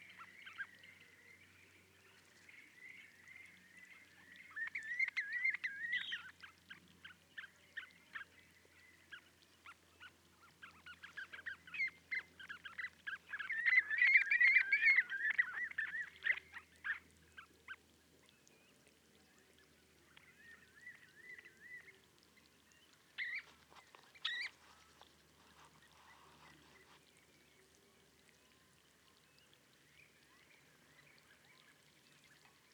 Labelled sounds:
Common Ringed Plover (Charadrius hiaticula)